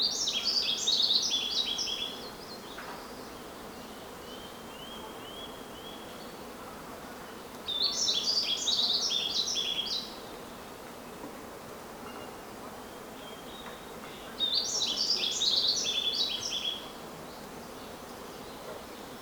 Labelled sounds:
Yellow-throated Bunting (Emberiza elegans)
- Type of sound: song